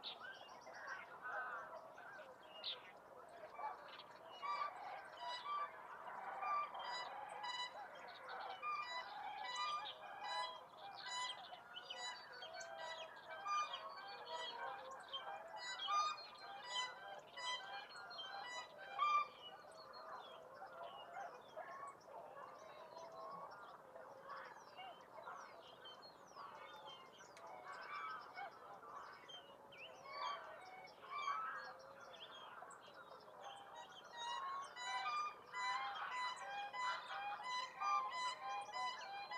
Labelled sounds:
Siberian Crane (Leucogeranus leucogeranus)